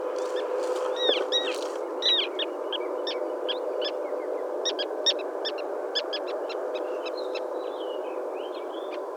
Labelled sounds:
Common Tern (Sterna hirundo)
- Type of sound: call, song
- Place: Caderousse, Vaucluse, Provence-Alpes-Côte d'Azur, France
- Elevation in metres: 30
- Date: 2020-04-06 10:00